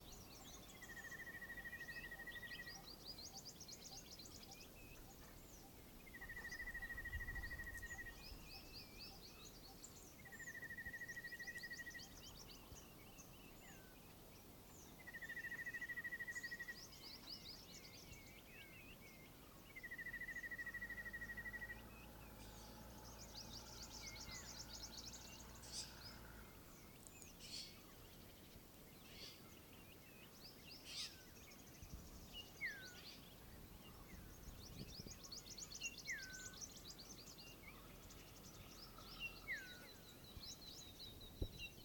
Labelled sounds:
Common Iora (Aegithina tiphia)
- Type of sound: call
- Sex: male
- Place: Salim Ali Centre for Ornithology and Natural History, Anaikatti, Coimbatore, Tamil Nadu, India
- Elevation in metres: 650
- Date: 2020-02-05 16:30